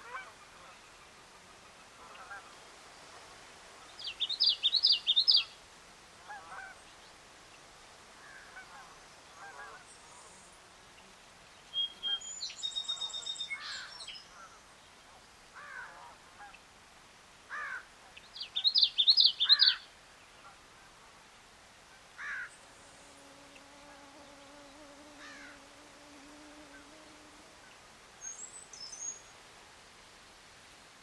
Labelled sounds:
Common Yellowthroat (Geothlypis trichas)
- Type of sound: song